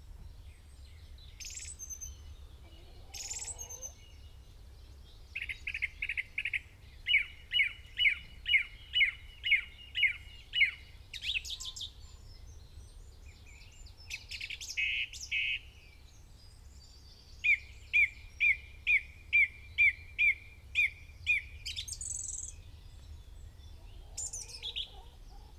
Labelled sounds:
Song Thrush (Turdus philomelos)
- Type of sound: song